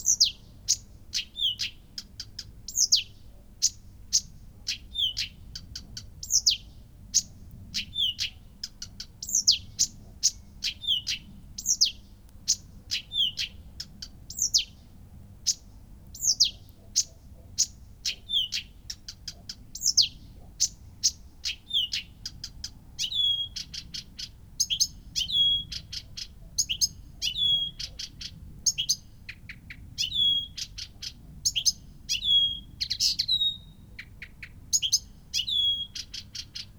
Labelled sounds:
Blyth's Reed Warbler (Acrocephalus dumetorum)